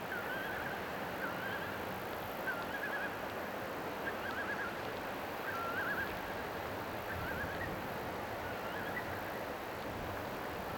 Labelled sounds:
Eurasian Curlew (Numenius arquata)
- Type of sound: call, nocturnal flight call
- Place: Île-de-Sein, Finistère, Bretagne, France
- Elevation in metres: 0
- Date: 2020-08-31 00:00